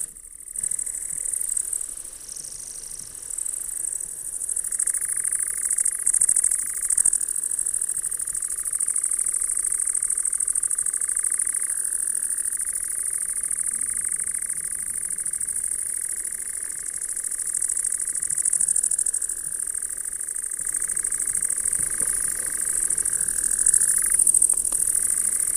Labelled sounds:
European Nightjar (Caprimulgus europaeus)
- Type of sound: song